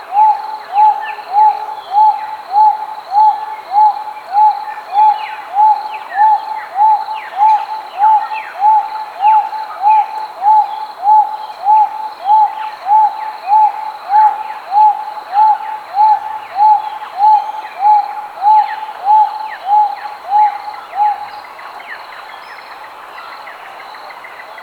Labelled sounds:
Wonga Pigeon (Leucosarcia melanoleuca)
- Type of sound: call